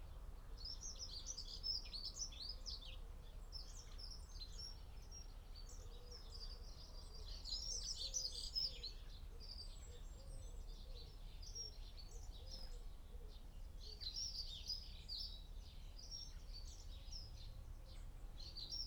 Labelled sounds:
Dunnock (Prunella modularis)